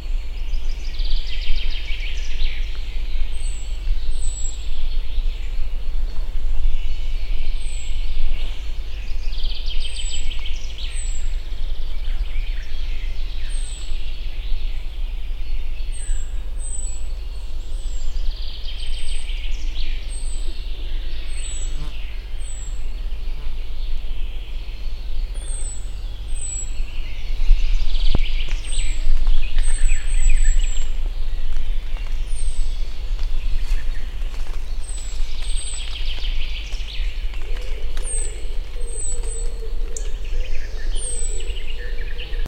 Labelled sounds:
Common Firecrest (Regulus ignicapilla)